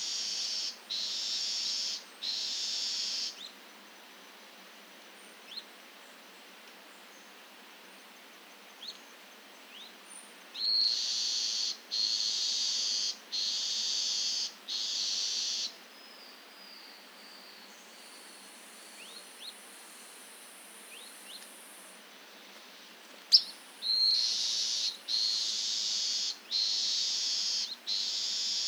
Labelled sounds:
Scaled Antbird (Drymophila squamata)